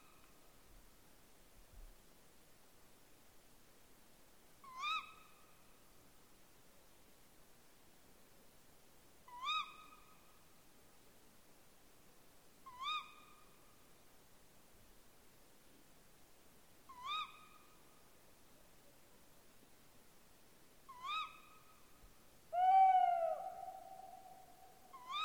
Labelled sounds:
Tawny Owl (Strix aluco)